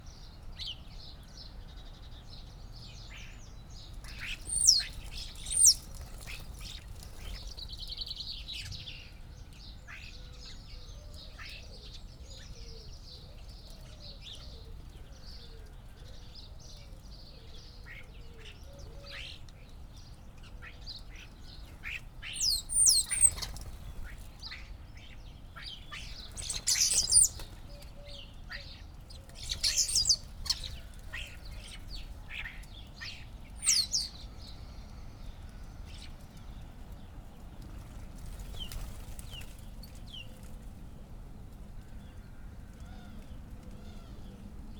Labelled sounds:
Common Starling (Sturnus vulgaris)
- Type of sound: call
- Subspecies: vulgaris
- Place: Ryedale District (near Helperthorpe), North Yorkshire, England, United Kingdom
- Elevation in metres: 80
- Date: 2019-03-17 08:31
- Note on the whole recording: Starling call ... not filtered ... lavalier mics clipped to bag ... background noise ... taken from extended recording ... birds feeding